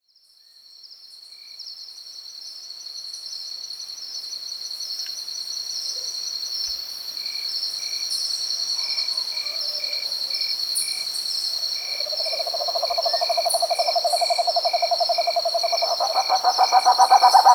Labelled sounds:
Long-tufted Screech Owl (Megascops sanctaecatarinae)
- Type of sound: song
- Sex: female, male
- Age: adult
- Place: Guaraní, Misiónes, Argentina
- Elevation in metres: 360
- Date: 2019-02-09 02:00
- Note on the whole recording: Biosfera Yaboti. Selva Atlántica Interior. La primer vocalización se atribuye al macho. En el área del registro se presenta un ambiente de selva secundaria, intervenida, con presencia de Araucaria angustifolia en cercanías